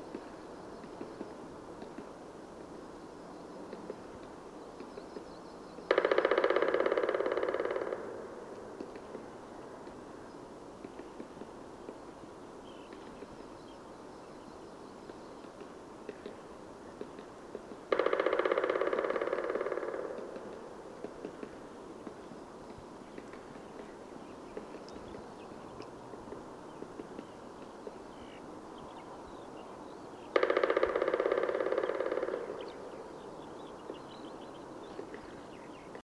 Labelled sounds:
Black Woodpecker (Dryocopus martius)
- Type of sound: drumming